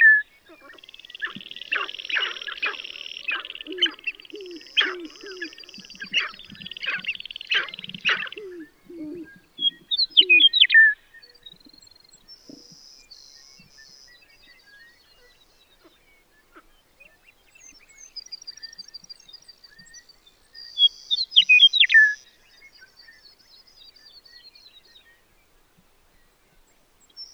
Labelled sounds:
Sharp-tailed Grouse (Tympanuchus phasianellus)
- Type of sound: lek display